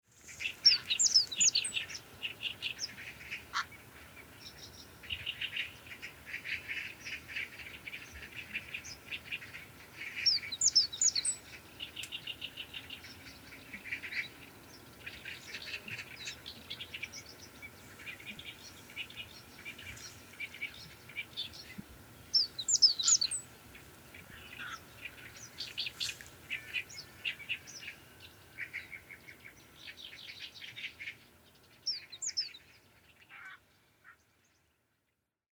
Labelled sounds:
Japanese Reed Bunting (Emberiza yessoensis)
- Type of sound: song
- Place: Shahe Reservoir, Beijing, China
- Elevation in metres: 40
- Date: 2019-05-23 05:30